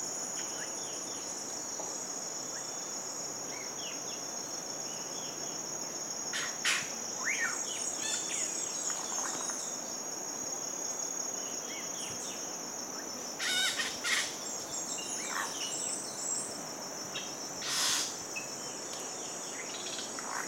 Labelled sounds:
Yellow-rumped Cacique (Cacicus cela)